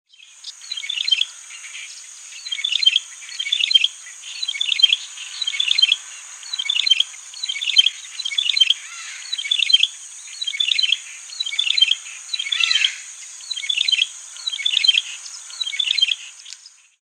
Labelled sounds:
Yellow-bellied Prinia (Prinia flaviventris)
- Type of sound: song
- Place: Chashma Barrage, Pakistan
- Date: 1996-07-16